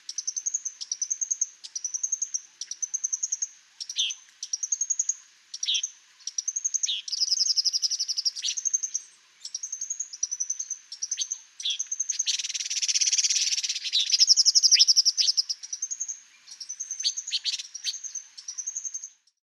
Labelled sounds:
Blue-winged Minla (Actinodura cyanouroptera)
- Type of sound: call